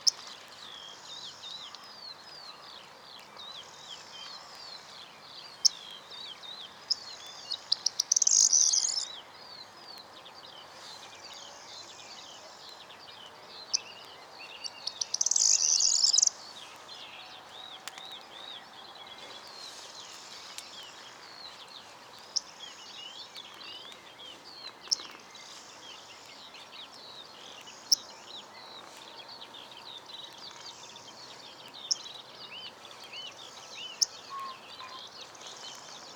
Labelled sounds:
Corn Bunting (Emberiza calandra)